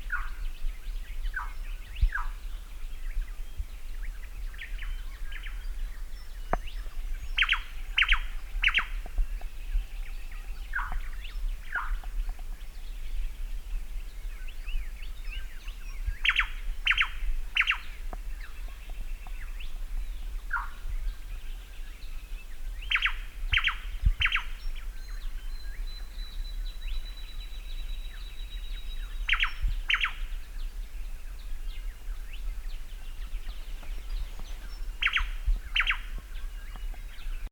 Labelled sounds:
White-eared Honeyeater (Nesoptilotis leucotis)
- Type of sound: song